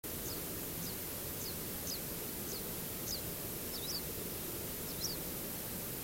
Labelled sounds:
Berthelot's Pipit (Anthus berthelotii)
- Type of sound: flight call, song
- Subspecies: berthelotii
- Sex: male
- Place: Close to garbage dump of PIRS (Arico), Tenerife, Canary Islands, Spain
- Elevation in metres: 200
- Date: 2016-05-10 21:00
- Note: Bird in territorial flight in open, arid landscape at dusk